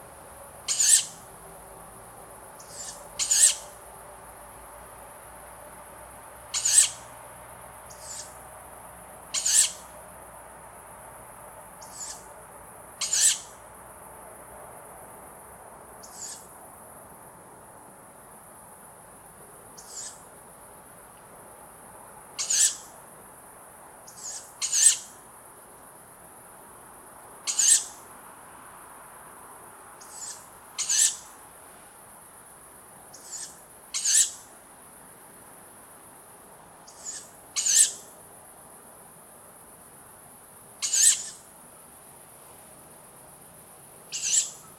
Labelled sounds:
Tawny Owl (Strix aluco)
- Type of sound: begging call